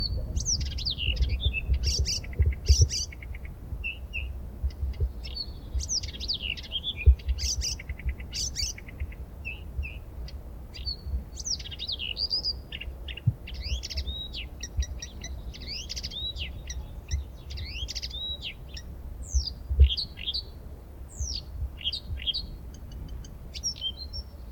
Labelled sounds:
Blyth's Reed Warbler (Acrocephalus dumetorum)
- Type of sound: song
- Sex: male
- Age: adult
- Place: Herdla, Askøy, Vestland, Norway
- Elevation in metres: 20
- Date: 2021-06-17 07:30